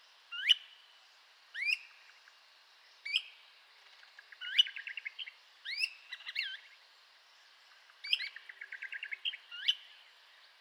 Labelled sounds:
Nutting's Flycatcher (Myiarchus nuttingi)
- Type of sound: dawn song